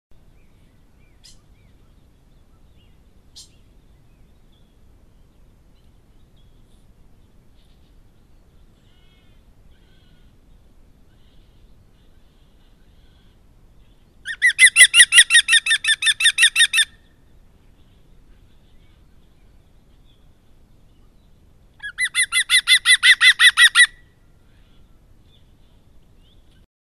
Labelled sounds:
European Green Woodpecker (Picus viridis)
- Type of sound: call, song
- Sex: male
- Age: adult
- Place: Colacu, Comuna Fundu Moldovei, Județul Suceava, Romania
- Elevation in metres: 800
- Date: 2019-04-03 05:30